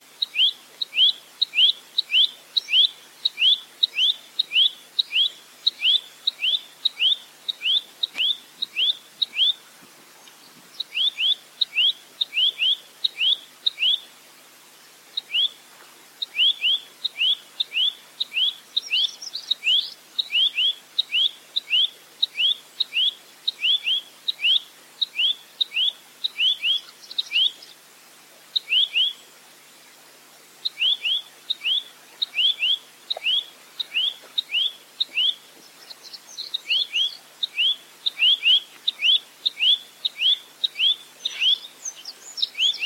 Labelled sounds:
Przevalski's Nuthatch (Sitta przewalskii)
- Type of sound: call
- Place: Qinghai; Nanqian Forest, China
- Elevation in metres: 3900
- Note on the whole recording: Previously published on AVoCet as AV4321. Certainty: seen. ID determined by: 100%. GPS: Threatened Birds of Asia. Habitat: spruce trees. noise reduction